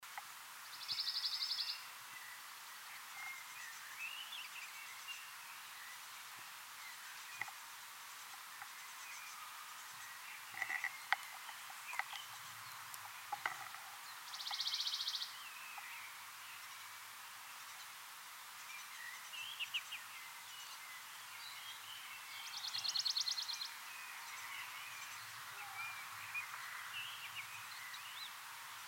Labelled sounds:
Western Bonelli's Warbler (Phylloscopus bonelli)
- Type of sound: song
- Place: Bavaria (near Garmisch-Partenkirchen), Oberbayern, Bayern, Germany
- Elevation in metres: 800
- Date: 2017-05-18 17:00
- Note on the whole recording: Identified initially as Western Bonelli's warbler, would appreciate confirmation. One can hear trills with completely different speeds but the slower ones seems like failed versions of the same trill. See 14.2s and 22.5s. See also XC374160. Editing: High-pass filter, cutoff frequency 1kHz, some amplification. Equipment: Olympus WS-822 digital recorder with Audio-technica ATR 6550 shotgun